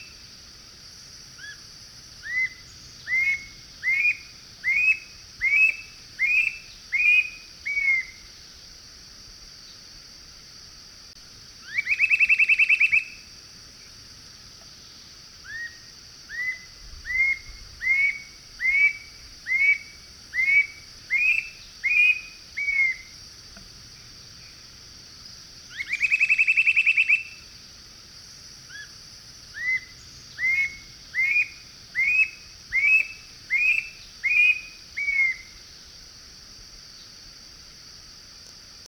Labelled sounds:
Grey-hooded Attila (Attila rufus)
- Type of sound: song